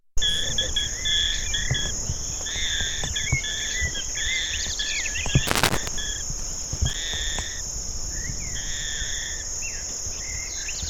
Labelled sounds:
Ocellated Crake (Micropygia schomburgkii)
- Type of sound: call
- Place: La Escalera - Canaima National Park - Venezuela, Venezuela
- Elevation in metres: 1400
- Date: 2017-01-29 07:00